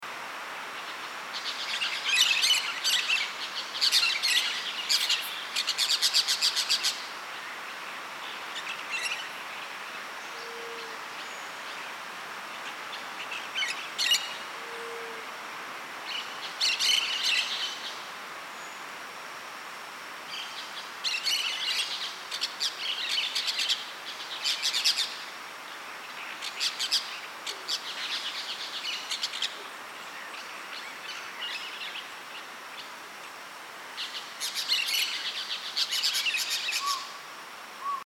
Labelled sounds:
Orange-chinned Parakeet (Brotogeris jugularis)
- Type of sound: call
- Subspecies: jugularis
- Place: Tapir Valley NR, Volcan Tenorio NP, Alajuela, Costa Rica
- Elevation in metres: 700
- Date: 2019-02-05